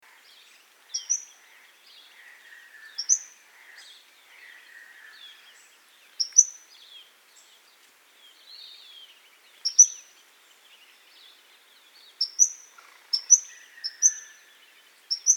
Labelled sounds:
Yellow-throated Woodland Warbler (Phylloscopus ruficapilla)
- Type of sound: song
- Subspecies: ruficapilla
- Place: Rugbos picnic site, Kou-Kamma, Western District, Eastern Cape, South Africa
- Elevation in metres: 240
- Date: 2019-11-15 09:39
- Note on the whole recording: A pair came very close a few times suspected of nesting nearby (low in the forest)